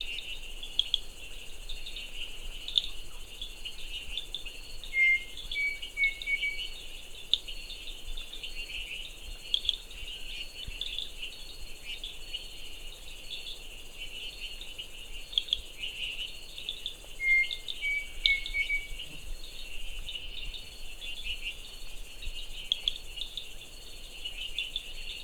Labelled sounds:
Pavonine Cuckoo (Dromococcyx pavoninus)
- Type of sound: song
- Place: Finca La Garantía, Vereda Brisas del Tonce, Chameza, Casanare, Colombia
- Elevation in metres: 1800
- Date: 2015-04-09 18:00
- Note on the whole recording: ID accurancy: 95%. Habitat: low montane second growth forest. Distance to mic: 20 m. Tascam DR-100MKII Reference: 150409_0037